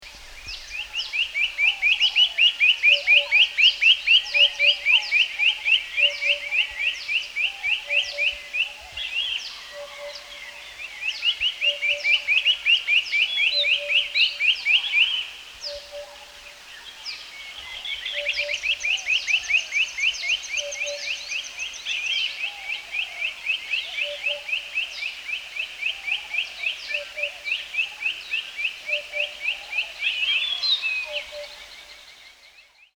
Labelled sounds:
Common Woodshrike (Tephrodornis pondicerianus)
- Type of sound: song
- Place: Tmat Boey, Preah Vihear Province, Cambodia
- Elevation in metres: 100